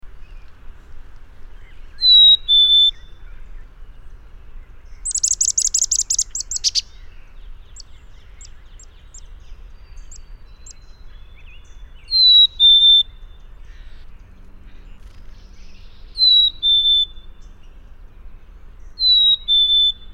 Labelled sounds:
Black-capped Chickadee (Poecile atricapillus)
- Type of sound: call, song
- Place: Elsen's Hill, DuPage County, Illinois, United States
- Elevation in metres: 240
- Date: 2020-05-04 05:32